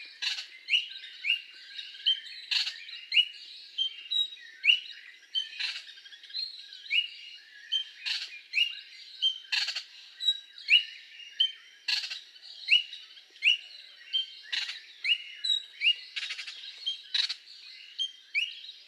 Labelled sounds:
Streak-backed Oriole (Icterus pustulatus)
- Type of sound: dawn song